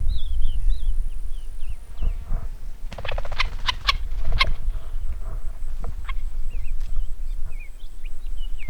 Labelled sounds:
Madagascar Snipe (Gallinago macrodactyla)
- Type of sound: flight call
- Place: Bemanevika, Bealanana District, Mahajanga Province, Madagascar
- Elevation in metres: 1600
- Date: 2020-11-30 13:25